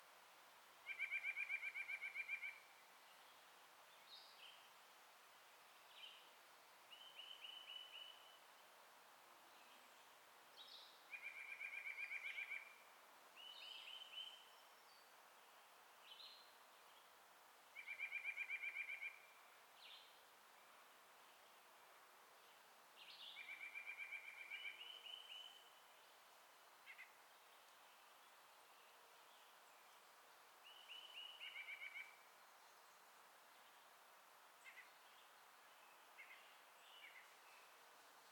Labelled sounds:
White-breasted Nuthatch (Sitta carolinensis)
- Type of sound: call, song
- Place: Frick Park (near Pittsburgh), Allegheny County, Pennsylvania, United States
- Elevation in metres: 340
- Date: 2020-05-21 09:00